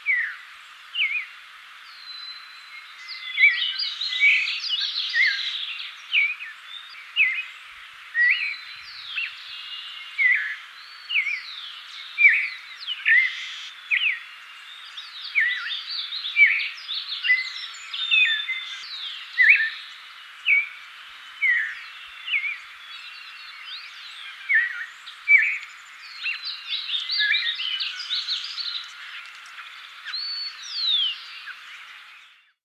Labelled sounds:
Maranon Thrush (Turdus maranonicus)
- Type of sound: song